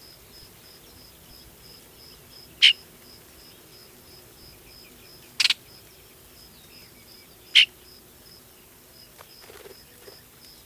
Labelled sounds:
Hooded Oriole (Icterus cucullatus)
- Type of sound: call